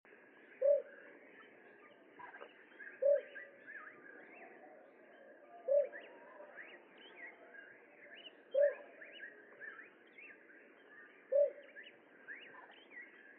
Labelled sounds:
Russet-crowned Motmot (Momotus mexicanus)
- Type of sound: call
- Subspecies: vanrossemi
- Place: Arroyo La Aduana, Álamos, Sonora, Mexico
- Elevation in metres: 500
- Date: 2019-07-23 05:18
- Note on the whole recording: not seen; interval altered at 0:52; more than one bird involved